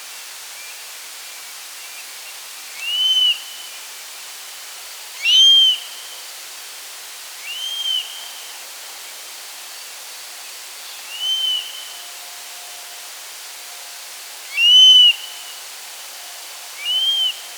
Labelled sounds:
Eurasian Stone-curlew (Burhinus oedicnemus)